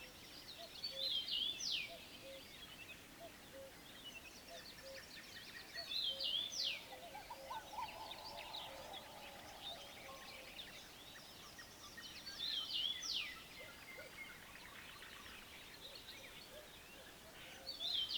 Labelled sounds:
Common Rosefinch (Carpodacus erythrinus)